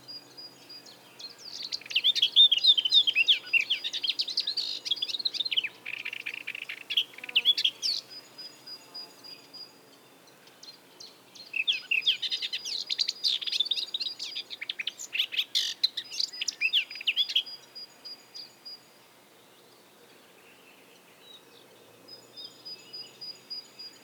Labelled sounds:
Hume's Whitethroat (Curruca althaea)
- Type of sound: song